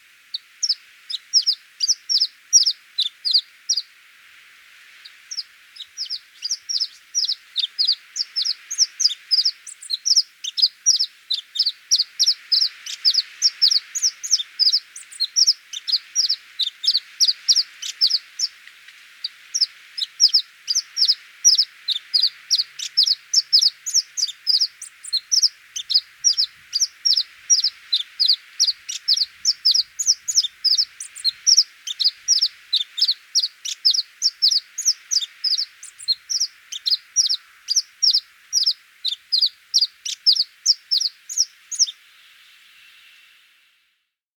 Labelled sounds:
Glossy Flowerpiercer (Diglossa lafresnayii)
- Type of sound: song